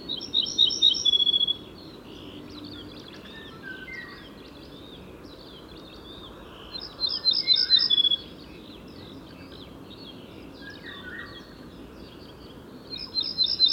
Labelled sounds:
Ortolan Bunting (Emberiza hortulana)
- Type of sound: song